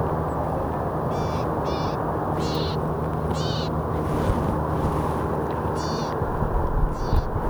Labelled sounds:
House Wren (Troglodytes aedon)
- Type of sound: call
- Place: Griffith Park (near Los Angeles), Los Angeles County, California, United States
- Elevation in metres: 300
- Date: 2022-11-05 08:00